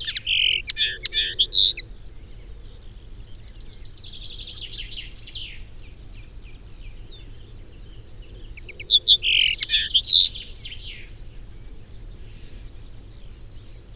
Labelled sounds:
Common Linnet (Linaria cannabina)
- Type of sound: song